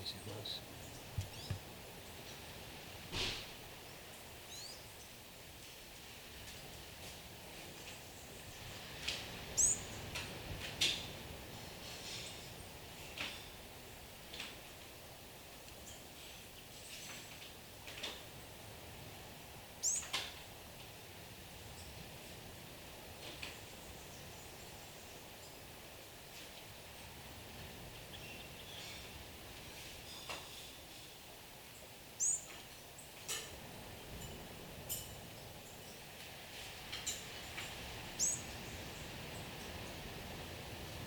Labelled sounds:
Flame-crested Tanager (Loriotus cristatus)
- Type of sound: call